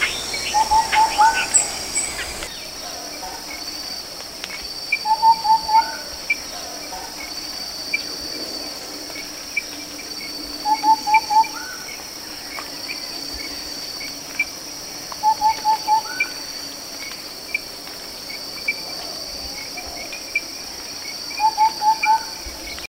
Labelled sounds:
White-browed Scimitar Babbler (Pomatorhinus schisticeps)
- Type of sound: song